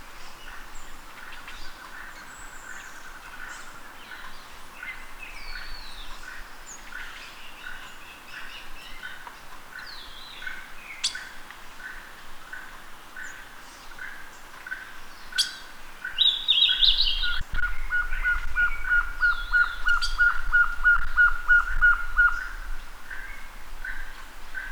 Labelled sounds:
Gartered Trogon (Trogon caligatus)
- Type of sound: song